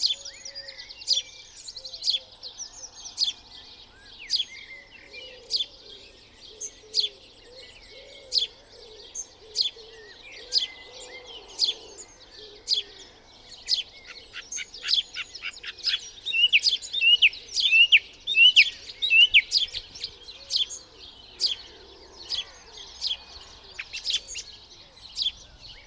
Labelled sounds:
Song Thrush (Turdus philomelos)
- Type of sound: song